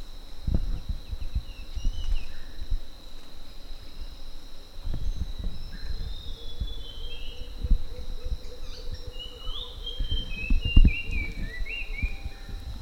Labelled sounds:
Streak-breasted Fantail (Rhipidura dedemi)
- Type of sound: song